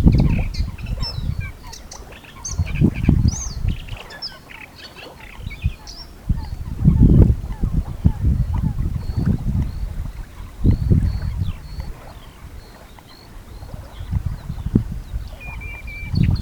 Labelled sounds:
Moustached Warbler (Acrocephalus melanopogon)
- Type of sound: song